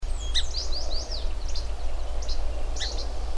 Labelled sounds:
Song Sparrow (Melospiza melodia)
- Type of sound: km south of Fishing Lake, SK call, contact calls
- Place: Canada
- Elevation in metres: 3
- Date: 2013-06-04 10:12